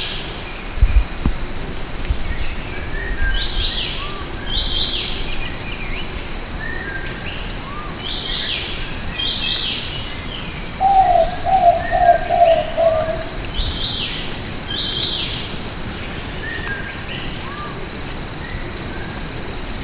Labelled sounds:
Whiskered Pitta (Erythropitta kochi)
- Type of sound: song